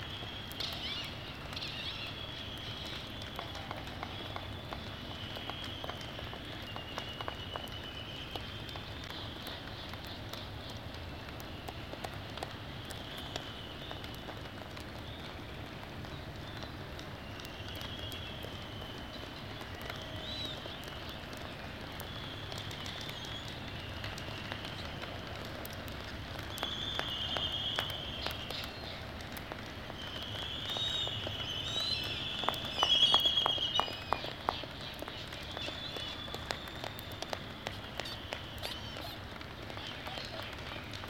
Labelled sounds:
Laysan Albatross (Phoebastria immutabilis)
- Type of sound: bill clappering